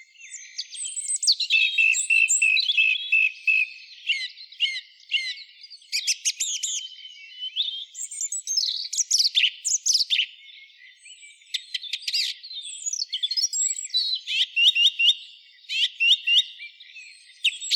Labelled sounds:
Song Thrush (Turdus philomelos)
- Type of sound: song